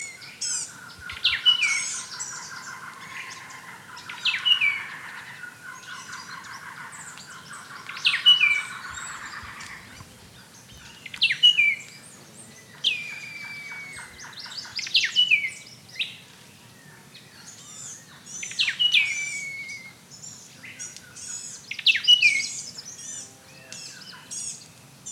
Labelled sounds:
White-bellied Wren (Uropsila leucogastra)
- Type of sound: song
- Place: Playa de Oro Road, Colima 0 -, Mexico
- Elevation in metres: 160
- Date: 2002-03-28 09:30